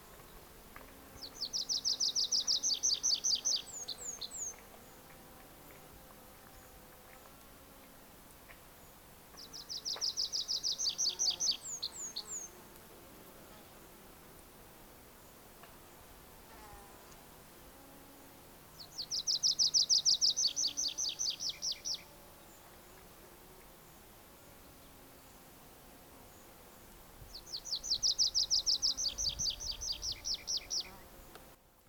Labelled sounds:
Tree Pipit (Anthus trivialis)
- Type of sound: song
- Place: leoncel, France
- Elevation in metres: 1320
- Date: 2011-06-13 11:00